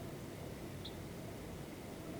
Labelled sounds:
Ortolan Bunting (Emberiza hortulana)
- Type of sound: call, flight call, nocturnal flight call
- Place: Great Britain (near Meppershall), Central Bedfordshire, England, United Kingdom
- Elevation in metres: 70
- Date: 2019-08-22 01:28
- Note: No modifications made to recording. Recorder left running all night. Initially listed as a Identity Unknown, with possible Ortolan Bunting "plik" call?